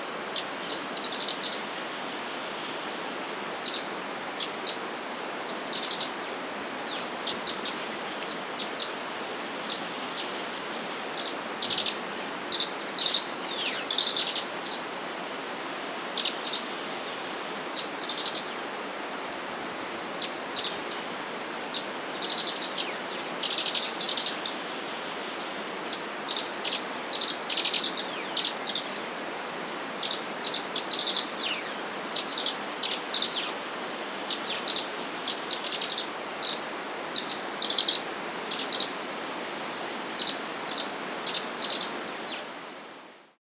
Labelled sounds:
Spot-winged Antbird (Myrmelastes leucostigma)